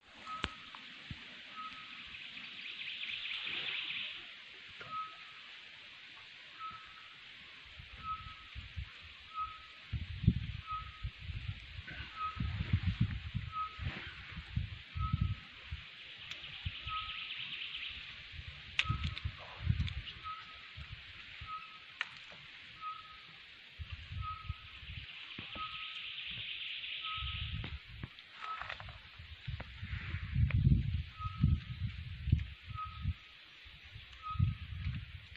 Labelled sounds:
Forest Batis (Batis mixta)
- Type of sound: song
- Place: Machame route, mt Kilimanjaro National park, Tanzania
- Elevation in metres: 1800
- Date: 2022-10-10 10:54